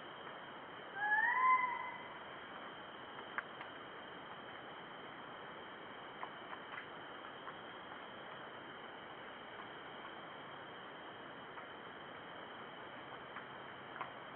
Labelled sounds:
Mottled Owl (Strix virgata)
- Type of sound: call